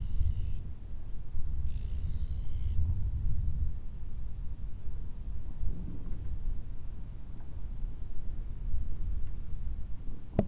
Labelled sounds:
Iberian Magpie (Cyanopica cooki)
- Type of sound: call
- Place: Mioto, Portugal
- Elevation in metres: 170
- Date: 2022-09-27 14:15